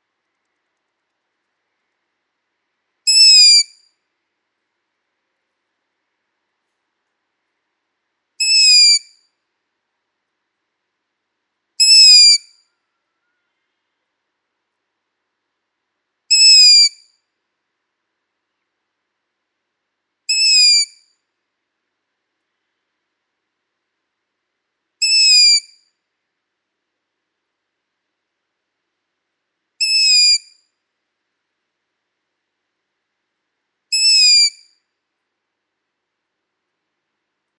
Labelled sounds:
Long-eared Owl (Asio otus)
- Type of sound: begging call